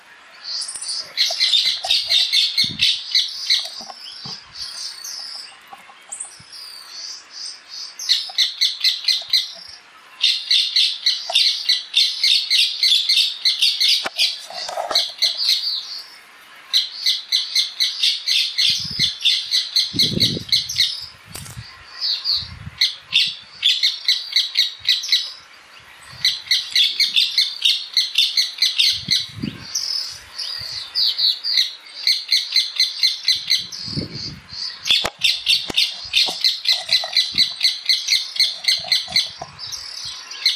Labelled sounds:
Rufous Hornero (Furnarius rufus)
- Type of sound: alarm call
- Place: Reserva do Setor Sítio de Recreio Caraíbas-Goiânia, Goiás, Brazil
- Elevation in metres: 750
- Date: 2020-12-08 10:35